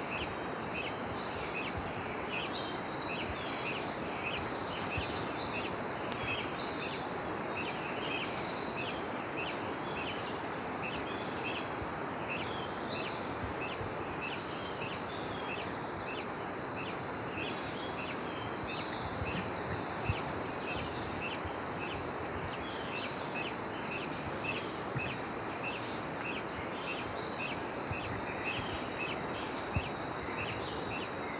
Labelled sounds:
White-whiskered Hermit (Phaethornis yaruqui)